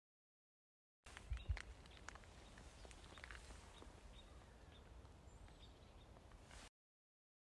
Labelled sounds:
Red Crossbill (Loxia curvirostra)
- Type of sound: flight call
- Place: Uppsala, Uppsala, Uppsala län, Sweden
- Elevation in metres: 10
- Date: 2024-02-28 09:30
- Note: Type X / N8 Red crossbill, also called Parakeet crossbill. Thanks to Jonas, Teet & Martin